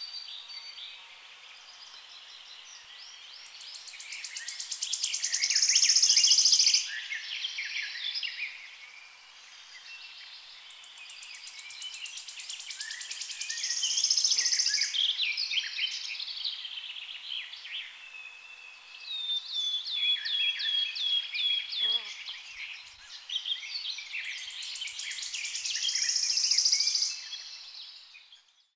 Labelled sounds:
Wood Warbler (Phylloscopus sibilatrix)
- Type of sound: song